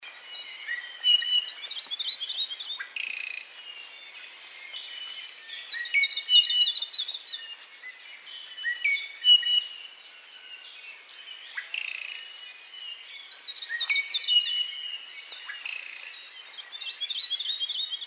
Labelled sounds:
Hawaii Akepa (Loxops coccineus)
- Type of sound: call
- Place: Hakalau NWR, E slope Mauna Kea, Hawai'i (Big Island), HA, United States
- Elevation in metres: 1900
- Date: 2014-04-12 12:30
- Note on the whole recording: Natural songs from at least 2 birds, the final song performed in a fluttering flight over a gap in O'hia-dominated fairly natural forest